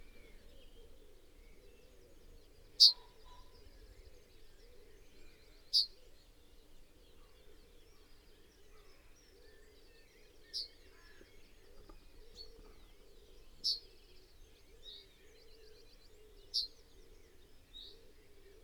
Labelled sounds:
Yellowhammer (Emberiza citrinella)
- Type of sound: call
- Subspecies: citrinella
- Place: Ryedale District (near Weaverthorpe), North Yorkshire, England, United Kingdom
- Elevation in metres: 110
- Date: 2021-05-16 05:21